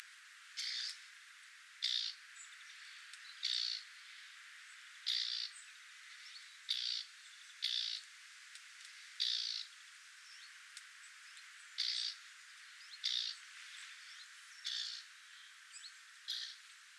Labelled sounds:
Eurasian Reed Warbler (Acrocephalus scirpaceus)
- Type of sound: alarm call, call
- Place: Palud de Kersugal, France
- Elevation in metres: 20
- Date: 2022-10-27 14:30